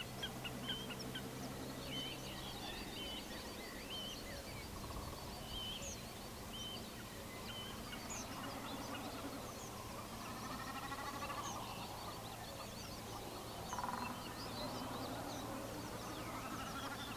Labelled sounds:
Common Snipe (Gallinago gallinago)